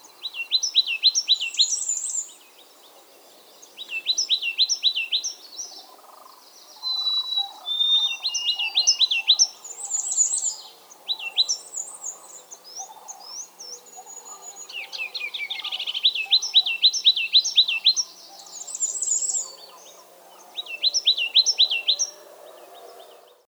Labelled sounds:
Ruby-crowned Kinglet (Corthylio calendula)